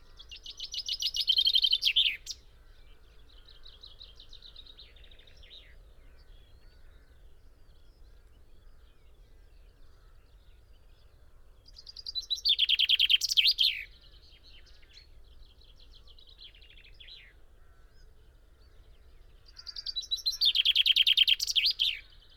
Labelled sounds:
Common Chaffinch (Fringilla coelebs)
- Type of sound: song